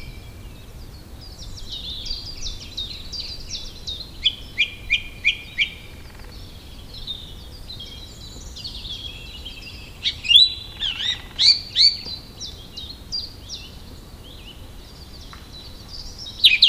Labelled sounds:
Song Thrush (Turdus philomelos)
- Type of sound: song